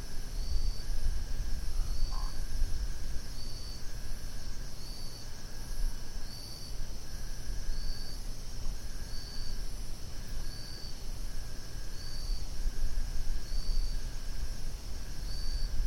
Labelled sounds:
American Barn Owl (Tyto furcata)
- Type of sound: call